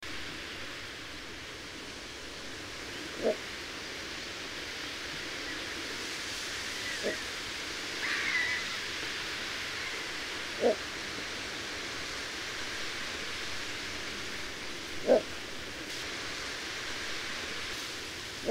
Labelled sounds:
Little Bittern (Ixobrychus minutus)
- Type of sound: song
- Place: Gammel hviding engsø . Nationalpark Vadehavet (near Ribe), Esbjerg, Region Syddanmark, Denmark
- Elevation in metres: 0
- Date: 2014-06-01 17:30